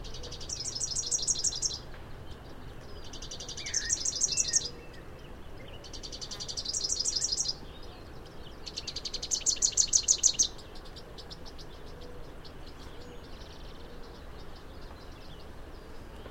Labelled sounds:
Rufous-capped Warbler (Basileuterus rufifrons)
- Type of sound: call, song
- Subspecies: rufifrons
- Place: Aquila, Veracruz, Mexico
- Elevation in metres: 2100
- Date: 2015-08-02 07:30